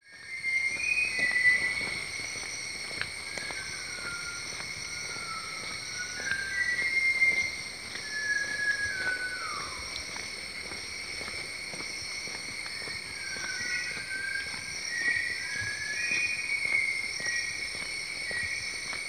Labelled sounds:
Malabar Whistling Thrush (Myophonus horsfieldii)
- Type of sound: song
- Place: Thannithodu, Pathanamthitta, Kerala, India
- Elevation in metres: 190
- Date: 2021-06-20 06:30